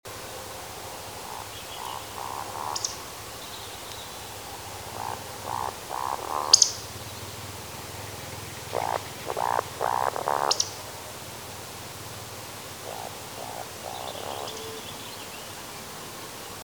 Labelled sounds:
Eurasian Woodcock (Scolopax rusticola)
- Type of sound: call, flight call, nocturnal flight call
- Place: Sgeith Chùrr, Highland, Scotland, United Kingdom
- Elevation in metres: 220
- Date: 2020-05-02 21:45